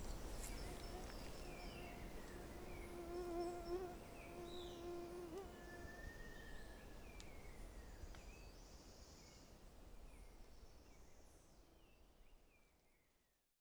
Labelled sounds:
Little Tinamou (Crypturellus soui)
- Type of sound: song